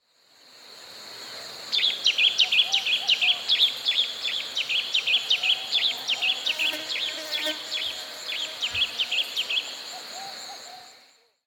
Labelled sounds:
Lemon-bellied Flyrobin (Microeca flavigaster)
- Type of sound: song
- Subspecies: flavigaster
- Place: Kakadu National Park (near Kakadu), Northern Territory, Australia
- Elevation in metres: 10
- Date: 2012-11-14 09:00
- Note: Long phrase